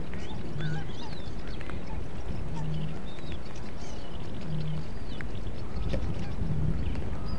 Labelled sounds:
Eurasian Bittern (Botaurus stellaris)
- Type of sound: song
- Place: Camargue Natural Regional Park (near Arles), Bouches-du-Rhône, Provence-Alpes-Côte d'Azur, France
- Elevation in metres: 0
- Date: 2019-04-07 12:00